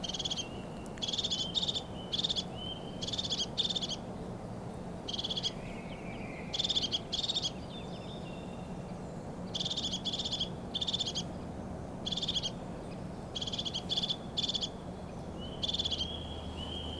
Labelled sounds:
European Crested Tit (Lophophanes cristatus)
- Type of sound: call
- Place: Dahme-Spreewald (near Königs Wusterhausen), Brandenburg, Germany
- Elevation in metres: 40
- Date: 2020-03-17 11:14